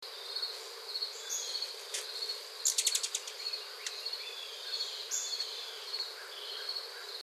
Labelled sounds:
Ruby-throated Hummingbird (Archilochus colubris)
- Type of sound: call
- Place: Elkins Park, PA, United States
- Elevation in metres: 60
- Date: 2013-08-30 06:21